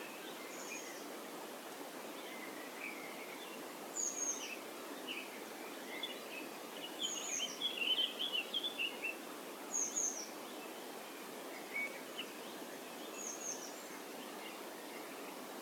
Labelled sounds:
Eurasian Blue Tit (Cyanistes caeruleus)